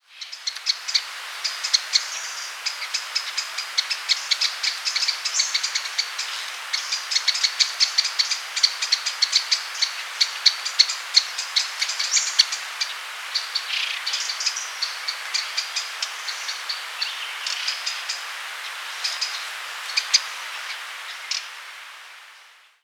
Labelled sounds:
Hill Prinia (Prinia superciliaris)
- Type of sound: call
- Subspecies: erythropleura
- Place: Chiang Rai HRDI, Huai Chomphu, Mueang Chiang Rai District, Chiang Rai, Thailand
- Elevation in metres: 1500
- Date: 2023-12-24 08:02